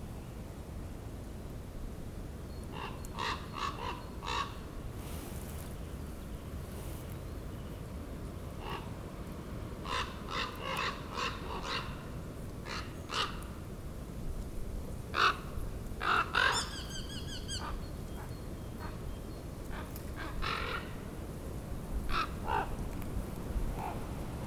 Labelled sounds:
Northern Raven (Corvus corax)